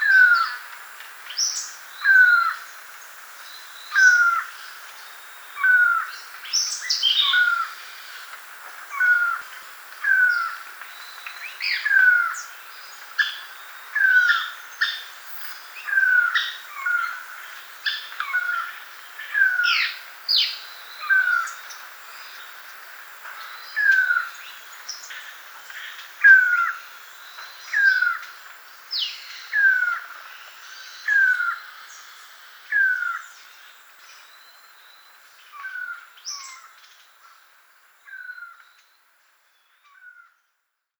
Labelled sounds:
Black-crowned Antshrike (Thamnophilus atrinucha)
- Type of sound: call